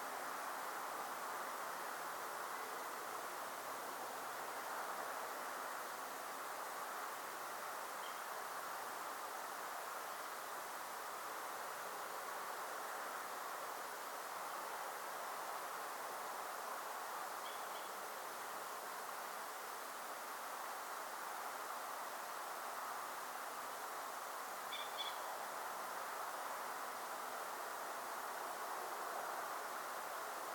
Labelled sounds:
Eurasian Coot (Fulica atra)
- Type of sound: nocturnal flight call